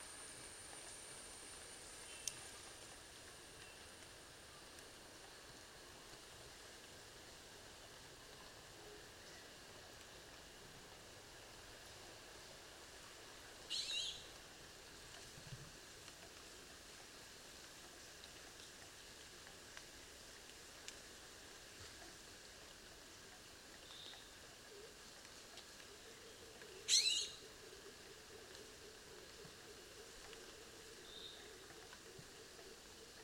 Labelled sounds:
Large Cuckooshrike (Coracina macei)
- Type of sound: call
- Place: Meppayur, Kozhikode, Kerala, India
- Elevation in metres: 30
- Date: 2018-07-09 15:30